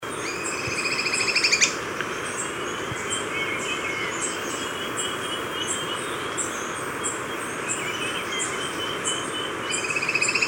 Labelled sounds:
White-throated Spadebill (Platyrinchus mystaceus)
- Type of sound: song
- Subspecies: zamorae
- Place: Napo: Cord. de los Guacamayos (1700-1800 m), Ecuador
- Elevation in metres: 1650
- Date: 1992-10-10 07:00